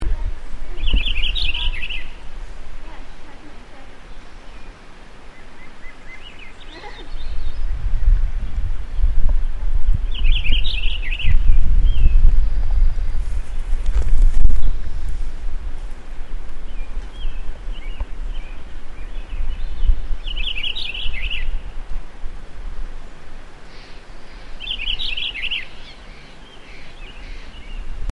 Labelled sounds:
Purple Finch (Haemorhous purpureus)
- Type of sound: song
- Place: San Pedro Valley Park, Pacifica, San Mateo Cty, California, United States
- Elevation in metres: 50
- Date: 2012-06-25 14:46
- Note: bird not seen - singing from within conifers next to parking lot. some human voice in a picnic spot nearby, and wind buffeting